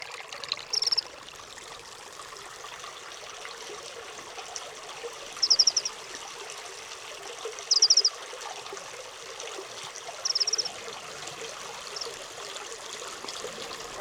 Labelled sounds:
Brown Accentor (Prunella fulvescens)
- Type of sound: flight call
- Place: Mankhan, Khovd, Mongolia
- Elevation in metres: 3100
- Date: 2022-08-26 09:00